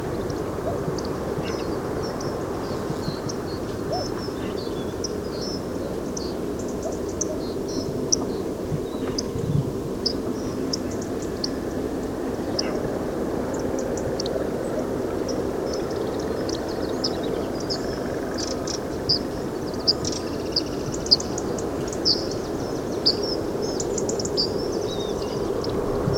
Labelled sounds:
Yellowhammer (Emberiza citrinella)
- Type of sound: flight call
- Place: Power Head, County Cork, Ireland
- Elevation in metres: 20
- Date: 2021-10-12 14:30